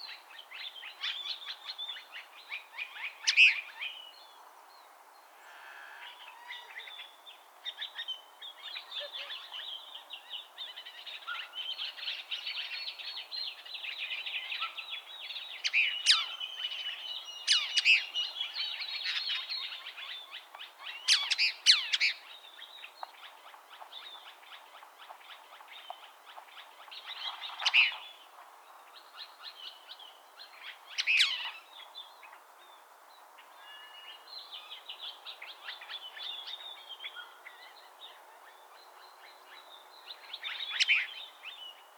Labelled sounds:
Cassin's Kingbird (Tyrannus vociferans)
- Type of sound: call